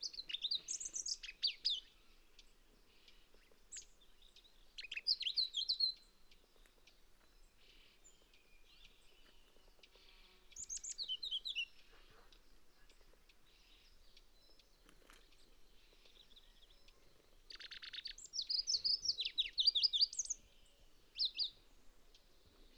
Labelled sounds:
Pallas's Leaf Warbler (Phylloscopus proregulus)
- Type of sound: song